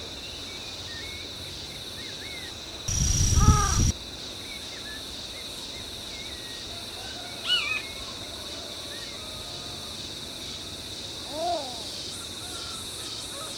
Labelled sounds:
Least Bittern (Ixobrychus exilis)
- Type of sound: call